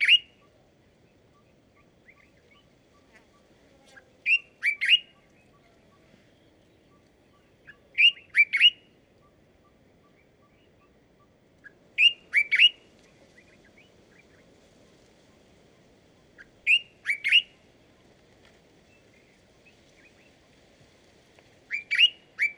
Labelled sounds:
Dark-capped Bulbul (Pycnonotus tricolor)
- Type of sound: song